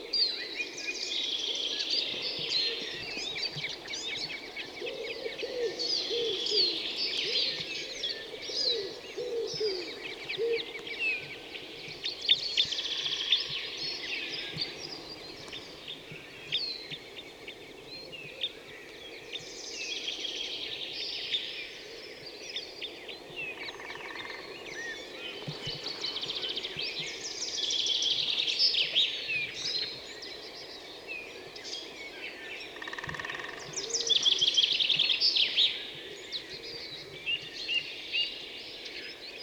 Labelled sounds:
Eurasian Three-toed Woodpecker (Picoides tridactylus)
- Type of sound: drumming